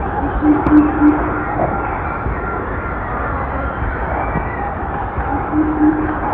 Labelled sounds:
Greater Coucal (Centropus sinensis)